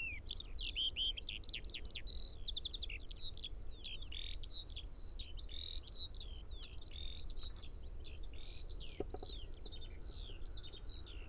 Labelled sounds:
Eurasian Skylark (Alauda arvensis)
- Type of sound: song